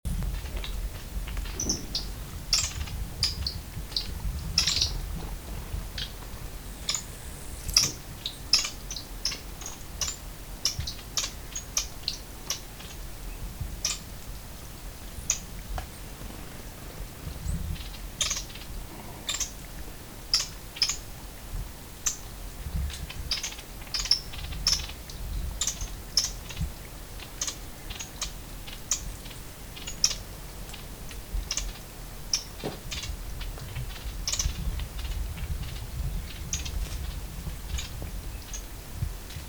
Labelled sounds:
Scarlet-bellied Mountain Tanager (Anisognathus igniventris)
- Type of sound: call
- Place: Puerta de rayo, Ventorrillo, vereda El páramo, Subachoque, Cundinamarca, Colombia
- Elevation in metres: 3000
- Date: 2019-05-04 17:31